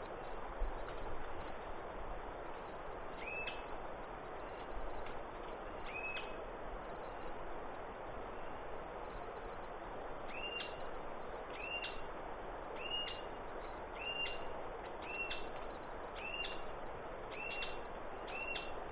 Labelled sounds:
Bluish-fronted Jacamar (Galbula cyanescens)
- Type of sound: call